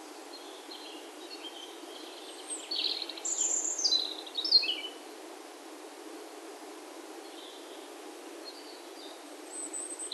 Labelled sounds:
European Robin (Erithacus rubecula)
- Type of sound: song